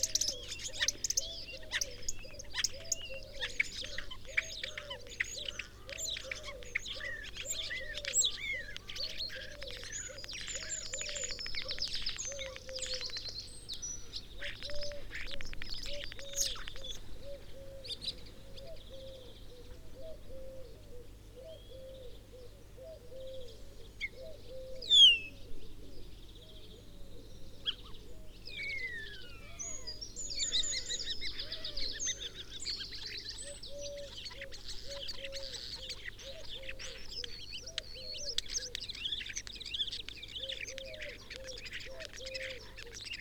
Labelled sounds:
Common Starling (Sturnus vulgaris)
- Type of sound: call
- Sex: female, male
- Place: Ryedale District (near Helperthorpe), North Yorkshire, England, United Kingdom
- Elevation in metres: 80
- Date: 2014-08-03 05:59
- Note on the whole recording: Starling flock calls ... not filtered ... parabolic